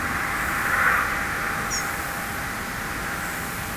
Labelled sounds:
Spotted Flycatcher (Muscicapa striata)
- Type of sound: nocturnal flight call
- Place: Saint-Vincent-sur-Jard, Vendée, Pays de la Loire, France
- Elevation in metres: 10
- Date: 2020-08-11 04:34
- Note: SM4 High pass filter 220 Hz Pre-Amp 26 dB Gain 16 dB